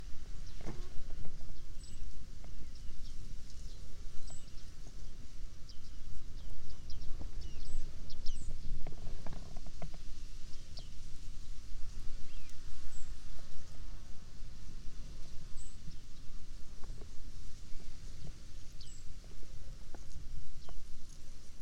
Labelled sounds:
Bearded Reedling (Panurus biarmicus)
- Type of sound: call
- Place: Tacumshin Lake (East End), County Wexford, Ireland
- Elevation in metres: 0
- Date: 2022-10-02 10:30